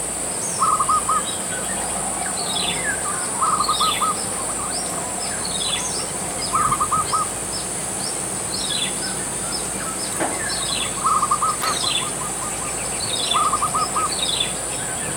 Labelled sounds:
Zebra Dove (Geopelia striata)
- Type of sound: song
- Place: Pulau Ubin, Singapore
- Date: 2018-02-13 10:22